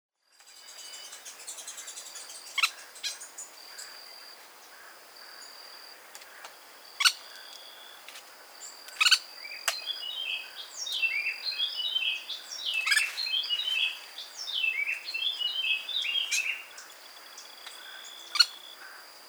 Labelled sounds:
Striped Treehunter (Thripadectes holostictus)
- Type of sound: call
- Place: Sacramento, on road La Paz - Coroico (La Paz), Bolivia
- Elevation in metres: 2200
- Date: 2016-09-16 17:30
- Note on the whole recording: Response to playback from a bird buried in chusqueoid bamboo amid small trees downslope from road in subtropical cloudforest. Simultaneously being recorded by Guy Kirwan